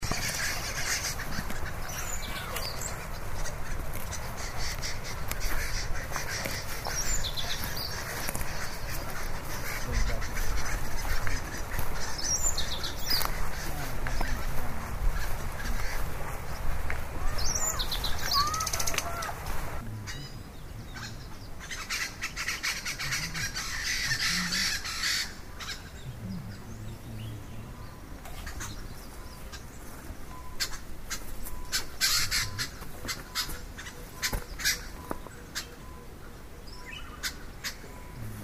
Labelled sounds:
White-rumped Babbler (Turdoides leucopygia)
- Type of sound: call
- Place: Ethiopia Wondo Genet, Ethiopia
- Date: 2009-10-17